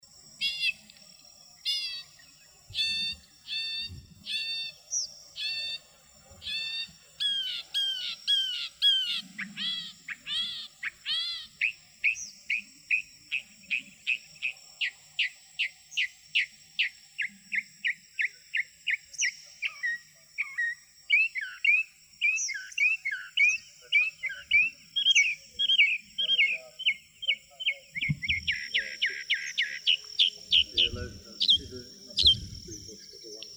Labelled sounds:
Northern Mockingbird (Mimus polyglottos)
- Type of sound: song
- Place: Anahuac, Chambers County, Texas, United States
- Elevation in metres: 0
- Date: 2014-04-14 08:00
- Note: same bird as XC179351 & 179352